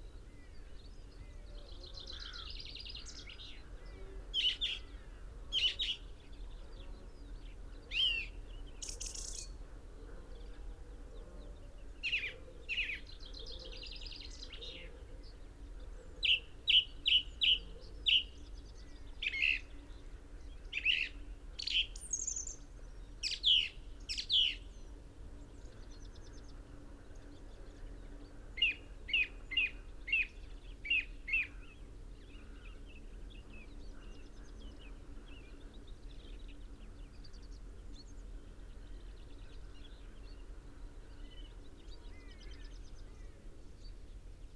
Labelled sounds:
Song Thrush (Turdus philomelos)
- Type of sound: song